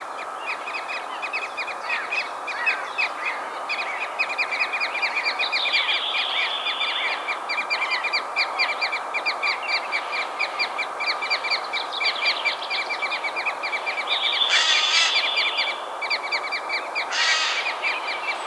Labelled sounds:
Red Crossbill (Loxia curvirostra)
- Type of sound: call
- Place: Siebentischwald, Augsburg, Bavarian Swabia, Bavaria, Germany
- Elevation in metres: 500
- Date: 2014-03-25 09:30
- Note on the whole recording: in mixed forest -- and 'Garrulus glandarius', Rätschen